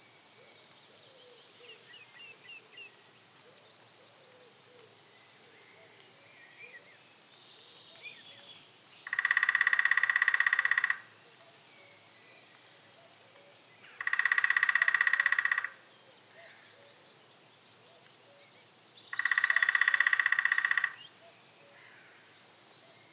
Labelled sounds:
Lesser Spotted Woodpecker (Dryobates minor)
- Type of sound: drumming